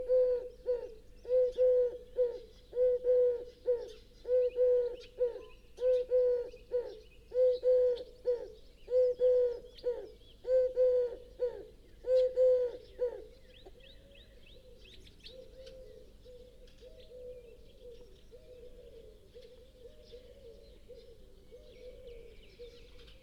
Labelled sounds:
Eurasian Collared Dove (Streptopelia decaocto)
- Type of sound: song
- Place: Ryedale District (near Helperthorpe), North Yorkshire, England, United Kingdom
- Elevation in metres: 80
- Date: 2015-05-07 05:37